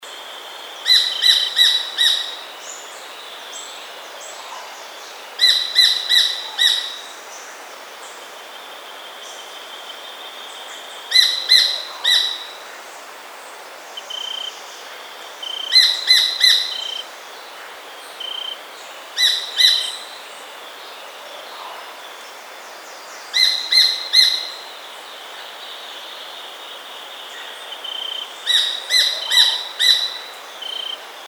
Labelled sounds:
Black-billed Treehunter (Thripadectes melanorhynchus)
- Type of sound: song
- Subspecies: melanorhynchus
- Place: Loreto Road, Napo, Ecuador
- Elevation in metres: 1150
- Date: 2001-08-25 08:00